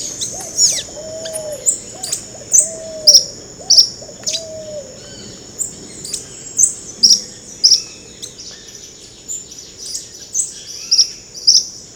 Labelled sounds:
Scaly-breasted Hummingbird (Phaeochroa cuvierii)
- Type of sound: song